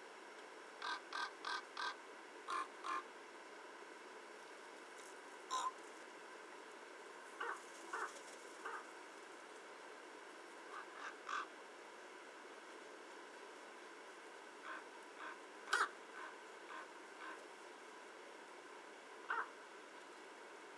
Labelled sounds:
Northern Raven (Corvus corax)